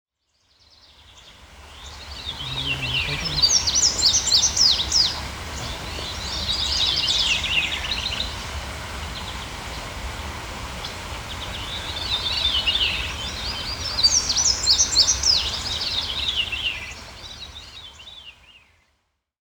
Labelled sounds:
Indigo Bunting (Passerina cyanea)
- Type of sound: song
- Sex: male
- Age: adult
- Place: George W. Meade SWA, Marathon County, Wisconsin, United States
- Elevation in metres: 340
- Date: 2023-06-22 7:16